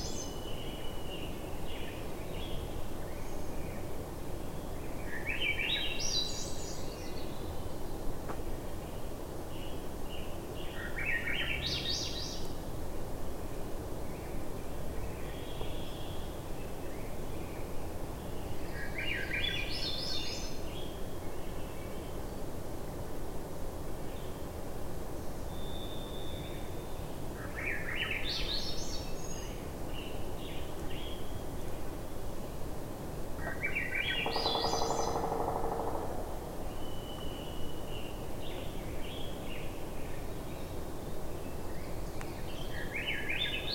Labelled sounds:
Swainson's Thrush (Catharus ustulatus)
- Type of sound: song